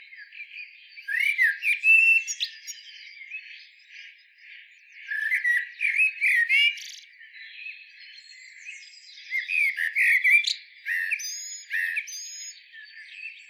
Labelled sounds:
Common Blackbird (Turdus merula)
- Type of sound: song